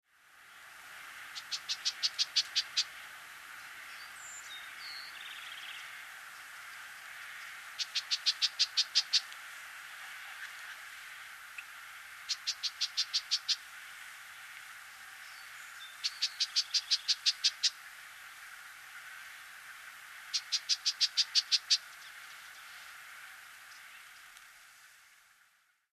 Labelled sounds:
Black-tailed Gnatcatcher (Polioptila melanura)
- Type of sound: call
- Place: Henderson Bird Viewing Preserve, Henderson, Nevada, United States
- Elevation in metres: 500
- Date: 2013-02-09 09:00